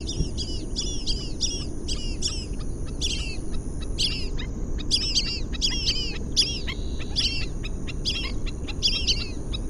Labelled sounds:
Black-bellied Whistling Duck (Dendrocygna autumnalis)
- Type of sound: flight call
- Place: Minatitlan, refineria de SAnta Alejandrina, Veracruz, Mexico
- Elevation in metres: 40
- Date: 2015-07-17 08:00
- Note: two bird flying together. both with pink bill